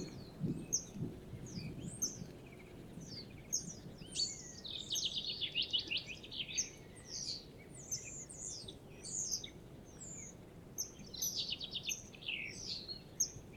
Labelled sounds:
Common Kingfisher (Alcedo atthis)